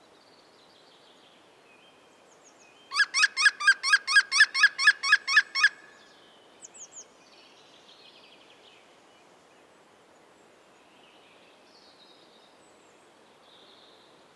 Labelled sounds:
European Green Woodpecker (Picus viridis)
- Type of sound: song